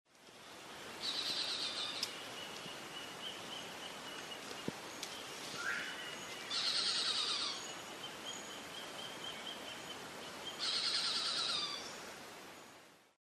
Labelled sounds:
Boat-billed Flycatcher (Megarynchus pitangua)
- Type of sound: call
- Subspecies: chrysogaster
- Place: Hacienda La Clementina, Los Ríos, Ecuador
- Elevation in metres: 20
- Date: 2011-07-04 11:00